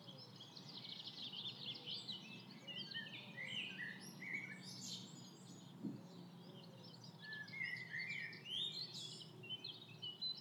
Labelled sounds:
Common Blackbird (Turdus merula)
- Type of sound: song